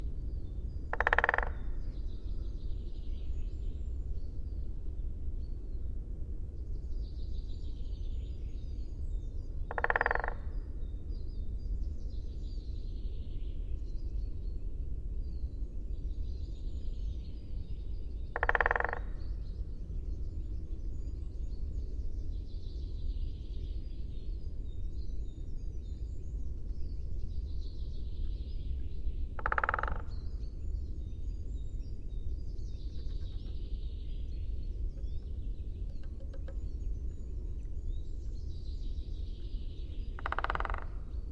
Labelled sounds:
Great Spotted Woodpecker (Dendrocopos major)
- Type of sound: drumming
- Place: Tyresta National Park, Sweden
- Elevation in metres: 20
- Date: 2012-03-26
- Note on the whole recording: A drumming male